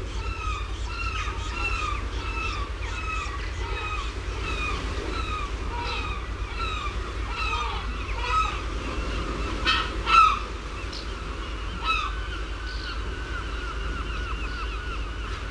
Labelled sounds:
Common House Martin (Delichon urbicum)